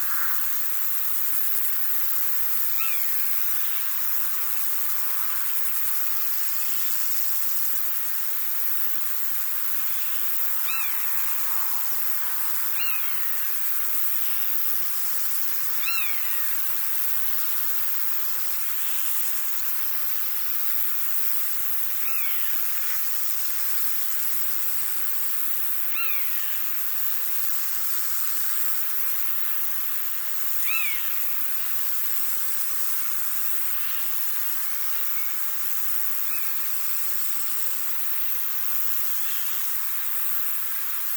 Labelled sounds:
Common Buzzard (Buteo buteo)
- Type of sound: flight call